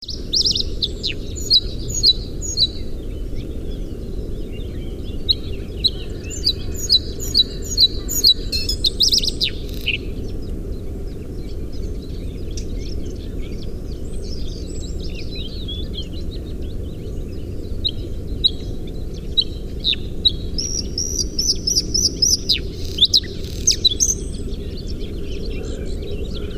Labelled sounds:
Bluethroat (Luscinia svecica)
- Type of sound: song
- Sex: male
- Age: adult
- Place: Fretterans, Saône-et-Loire, Bourgogne-Franche-Comté, France
- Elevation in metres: 180
- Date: 2021-04-08 08:00